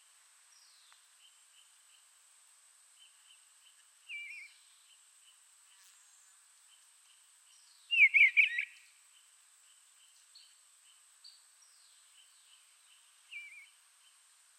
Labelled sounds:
Eastern Bluebird (Sialia sialis)